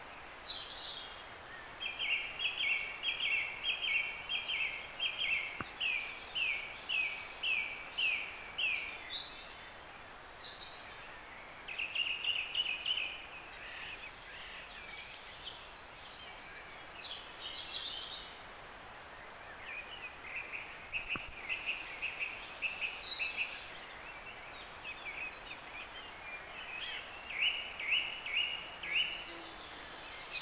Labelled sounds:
Song Thrush (Turdus philomelos)
- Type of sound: song
- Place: La Motte-Saint-Martin, Isere, Rhone-Alpes, France
- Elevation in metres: 1500
- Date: 2013-05-20 07:00